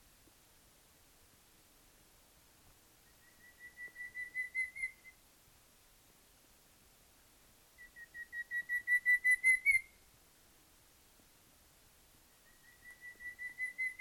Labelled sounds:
Speckle-breasted Antpitta (Cryptopezus nattereri)
- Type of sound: song